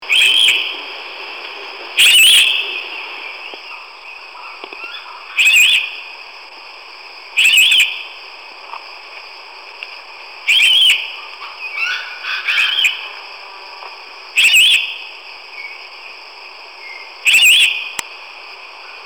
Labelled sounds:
Large Cuckooshrike (Coracina macei)
- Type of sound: call
- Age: adult
- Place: Kalaw, Taunggyi, Shan, Myanmar
- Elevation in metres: 1400
- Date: 2010-02-09 07:00